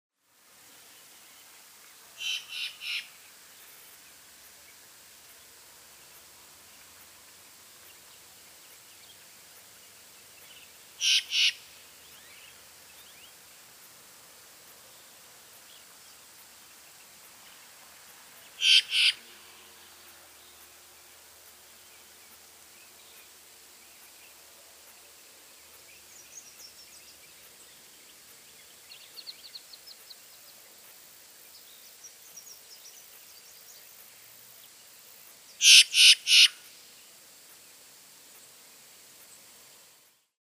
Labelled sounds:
Green Jay (Cyanocorax luxuosus)
- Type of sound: call
- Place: Bentsen-Rio Grande SP, Texas, United States
- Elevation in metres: 40
- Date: 2015-05-13 07:54